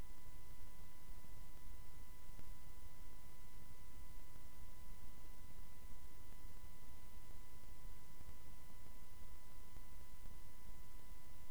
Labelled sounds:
Chorthippus binotatus
- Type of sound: calling song